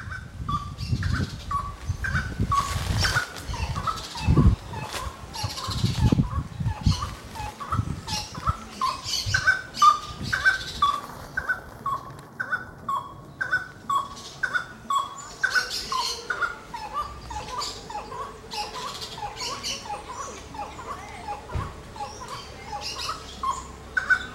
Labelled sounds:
Grey-cowled Wood Rail (Aramides cajaneus)
- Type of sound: song